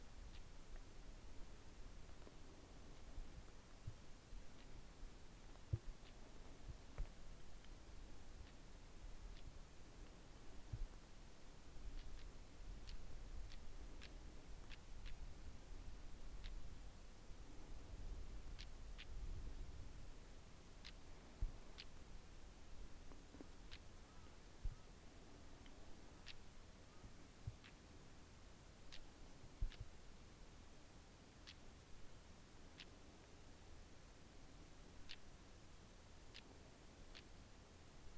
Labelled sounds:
European Stonechat (Saxicola rubicola)
- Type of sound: alarm call
- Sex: male
- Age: adult
- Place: Mullach Mor, Isle of Rum, Scotland, United Kingdom
- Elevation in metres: 110
- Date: 2021-04-11 08:53